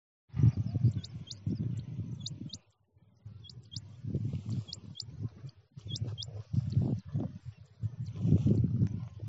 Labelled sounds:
Rain Quail (Coturnix coromandelica)
- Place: Bendiganahalli, Bangalore Urban, Karnataka, India
- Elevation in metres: 850
- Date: 2020-09-27 11:00